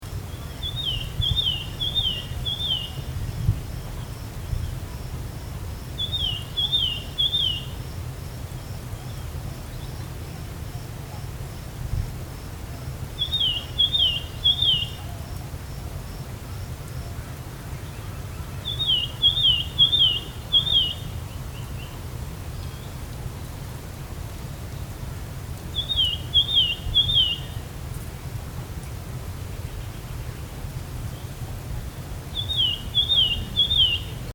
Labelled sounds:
Leaden Flycatcher (Myiagra rubecula)
- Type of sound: subsong
- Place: Gregory, Victoria Daly Region, Northern Territory, Australia
- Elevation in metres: 100
- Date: 2023-08-16 08:30
- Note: Recording was made up on the escarpment overlooking the Victoria River and Highway. A second Leaden Flycatcher can be heard responding in the background. Call was identified by Luke Paterson